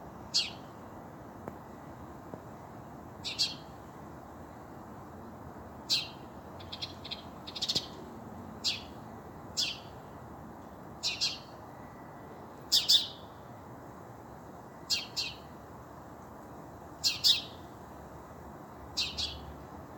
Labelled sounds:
House Sparrow (Passer domesticus)
- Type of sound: dawn song
- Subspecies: domesticus
- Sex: male
- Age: adult
- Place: Brentford, Greater London, England, United Kingdom
- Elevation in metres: 10
- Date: 2023-06-03 07:14